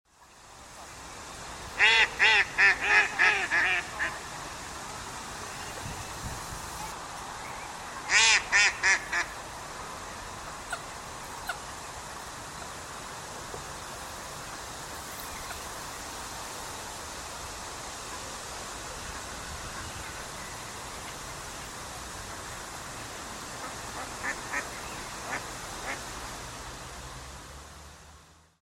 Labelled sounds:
Mallard (Anas platyrhynchos)
- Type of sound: call
- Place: Genneper Parken, Eindhoven, Noord-Brabant, Netherlands
- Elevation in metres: 20
- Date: 2020-07-02 16:30